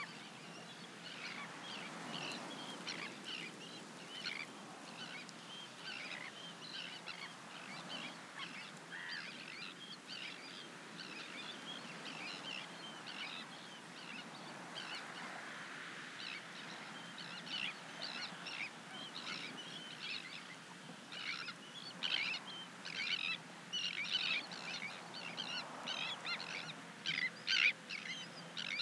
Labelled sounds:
Sandwich Tern (Thalasseus sandvicensis)
- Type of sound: flight call